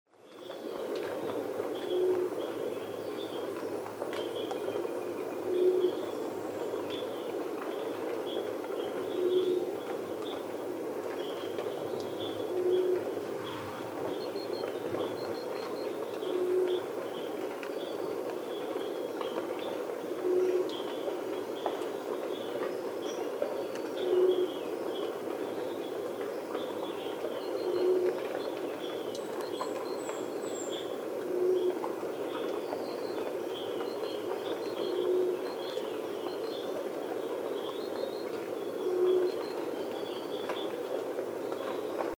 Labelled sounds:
White-throated Quail-Dove (Zentrygon frenata)
- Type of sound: song
- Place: Reserva Las Tangaras, Mindo, Pichincha, Ecuador
- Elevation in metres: 1400
- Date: 2013-12-13 06:26